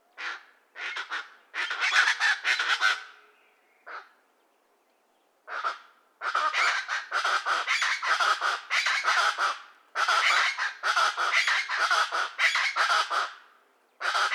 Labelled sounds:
Chaco Chachalaca (Ortalis canicollis)